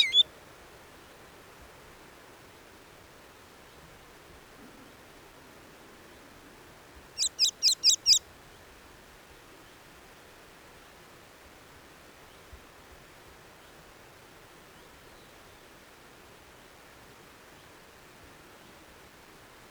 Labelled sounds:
Icterine Warbler (Hippolais icterina)
- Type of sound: song